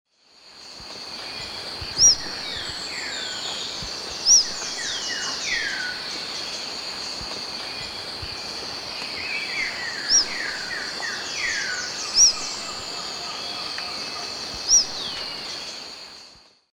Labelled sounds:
White-fronted Tyrannulet (Phyllomyias zeledoni)
- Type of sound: dawn song
- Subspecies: leucogonys
- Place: Napo: 3 km NW Guagua Sumaco, Ecuador
- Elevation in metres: 1260
- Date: 1997-04-15